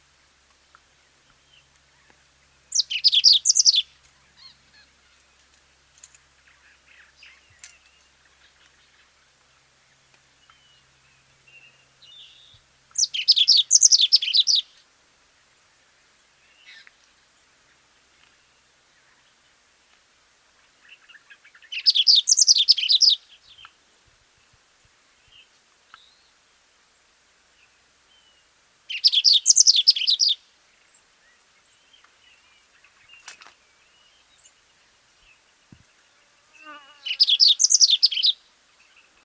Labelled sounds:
White-bellied Canary (Crithagra dorsostriata)
- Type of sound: song